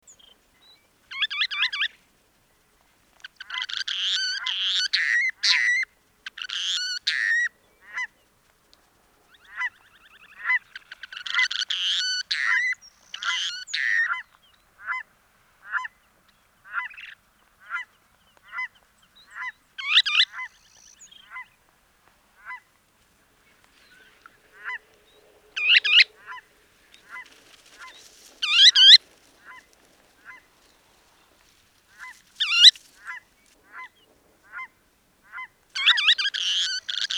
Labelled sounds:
Stilt Sandpiper (Calidris himantopus)
- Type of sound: call, song
- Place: Dalton Highway, Mile 405 Pipeline Access Road, North Slope Borough, Alaska, United States
- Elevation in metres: 30
- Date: 2014-07-02 20:30
- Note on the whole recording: alarm? calls and song in flight from a bird in a neighboring territory to the one in XC203565